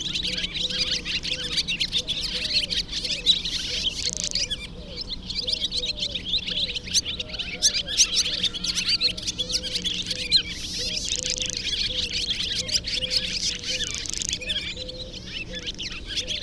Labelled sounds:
Barn Swallow (Hirundo rustica)